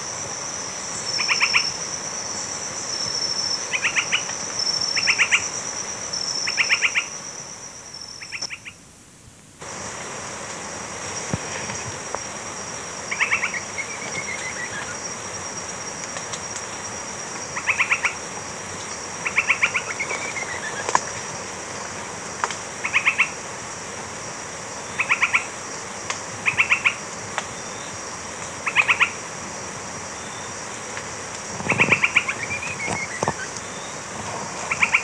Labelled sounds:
White-crowned Tapaculo (Scytalopus atratus)
- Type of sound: song